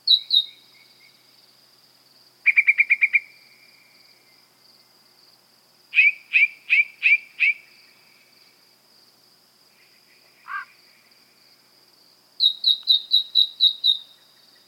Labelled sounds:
Yellow-breasted Chat (Icteria virens)
- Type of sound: song